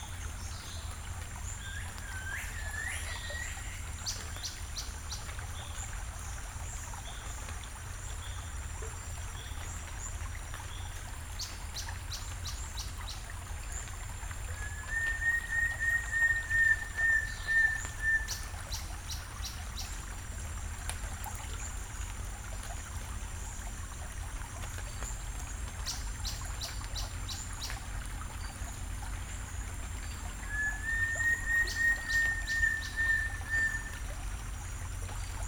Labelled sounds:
Streak-chested Antpitta (Hylopezus perspicillatus)
- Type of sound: song